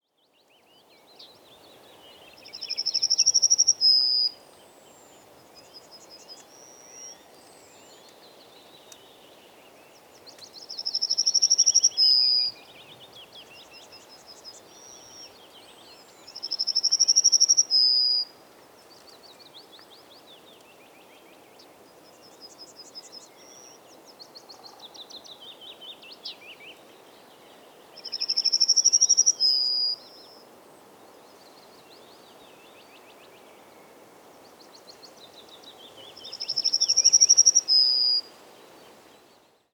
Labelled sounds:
Yellowhammer (Emberiza citrinella)
- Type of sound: song
- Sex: male
- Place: Gmina Wyry (near Wyry), mikołowski, śląskie, Poland
- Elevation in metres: 260
- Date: 2021-04-26 18:50
- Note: Coniferous forest, ME 66, Tascam DR-100 MK III